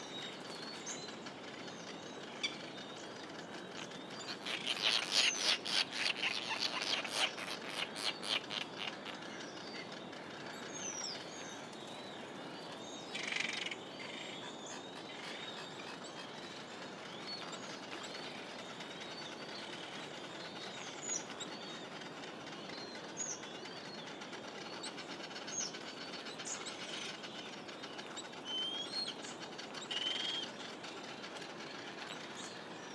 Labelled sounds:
White Tern (Gygis alba)
- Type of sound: call